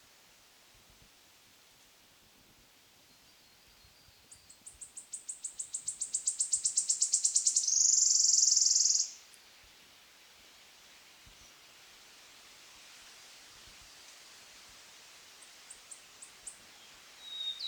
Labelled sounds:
Wood Warbler (Phylloscopus sibilatrix)
- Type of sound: song